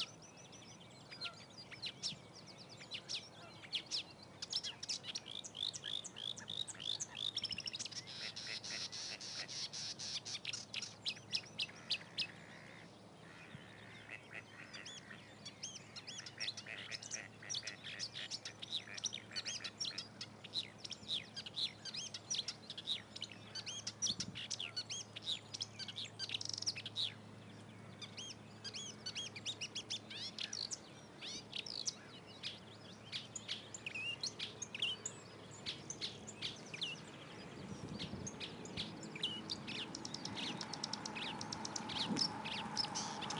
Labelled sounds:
Marsh Warbler (Acrocephalus palustris)
- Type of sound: song